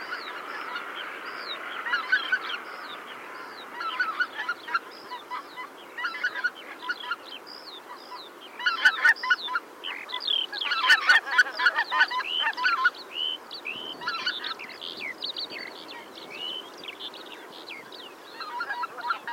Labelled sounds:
Greater White-fronted Goose (Anser albifrons)